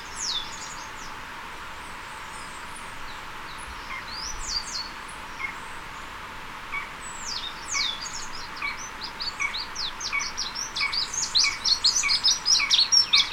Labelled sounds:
Rufous-vented Tapaculo (Scytalopus femoralis)
- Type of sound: song
- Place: Apalla-Andamarca Road, Junin, Peru
- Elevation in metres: 3200
- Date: 2011-01-07 09:30
- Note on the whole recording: It was somewhere 2 km from Apalla in Junin Peru. I am not exactly sure where this was recorded. It was along the river. This is a long call with lots of notes,the bird starts calling at 0.27and ends at 0.52 sec. It was a cloudy day and slowly fog was lifting